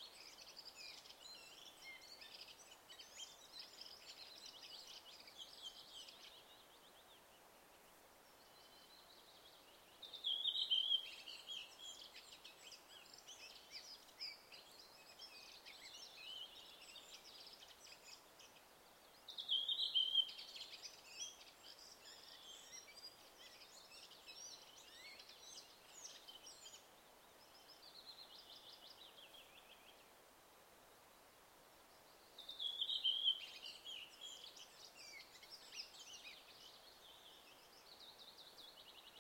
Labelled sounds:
Redwing (Turdus iliacus)
- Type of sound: song